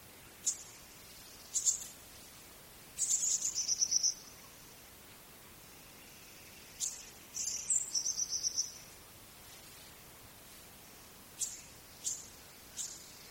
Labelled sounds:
Black-throated Sunbird (Aethopyga saturata)
- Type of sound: call, song
- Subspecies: cambodiana
- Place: (Phnom Aoral) ឃុំ ត្រពាំងជោ, ស្រុកឱរ៉ាល់, ខេត្តកំពង់ស្ពឺ, Cambodia
- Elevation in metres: 1700
- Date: 2015-02-13 16:30